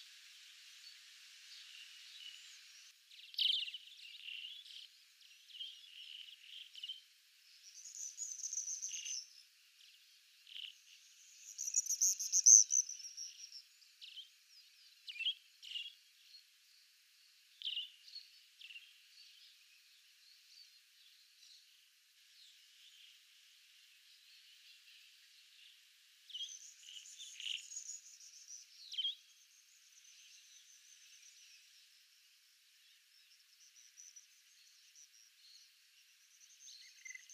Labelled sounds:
Southern Martin (Progne elegans)
- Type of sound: call